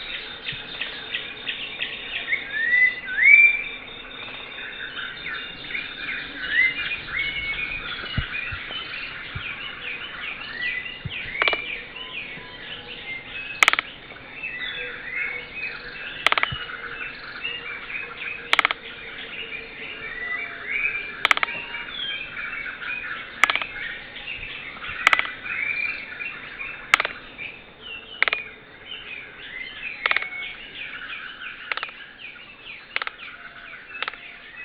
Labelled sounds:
Tanzanian Illadopsis (Illadopsis distans)